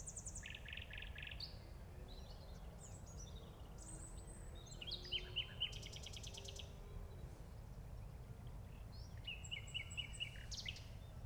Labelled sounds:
Common Nightingale (Luscinia megarhynchos)
- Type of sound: song